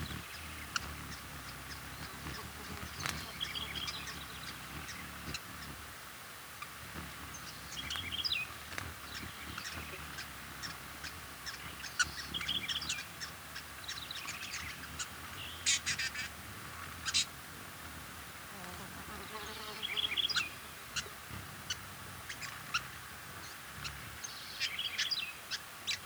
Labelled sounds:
Hooded Visorbearer (Augastes lumachella)